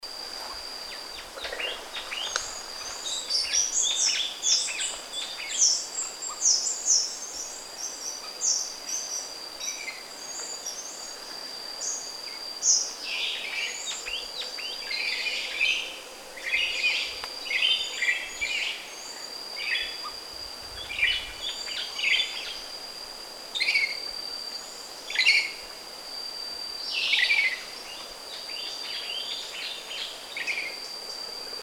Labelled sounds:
Yellow-bibbed Lory (Lorius chlorocercus)
- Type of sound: call
- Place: Chupukama Ridge Guadalcanal 1470m, Solomon Islands
- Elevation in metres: 1470
- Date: 2015-09-15 16:59
- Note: same bird as XC289764